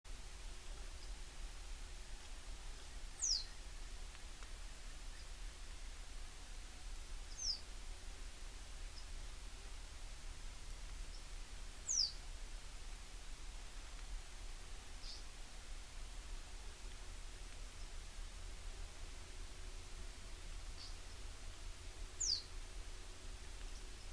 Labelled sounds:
Common Reed Bunting (Emberiza schoeniclus)
- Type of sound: call
- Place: brazo del este, sevilla, andalucía, Spain
- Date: 2016-11-14
- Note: Grabado en un canal inundado con abundante vegetación palustre